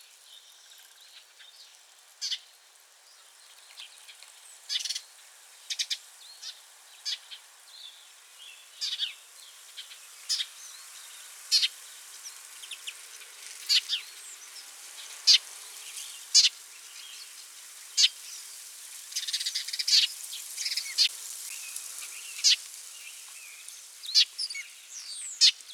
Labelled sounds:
Eurasian Tree Sparrow (Passer montanus)